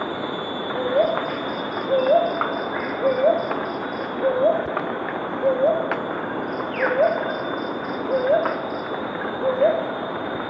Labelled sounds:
Brown Hawk-Owl (Ninox scutulata)
- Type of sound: song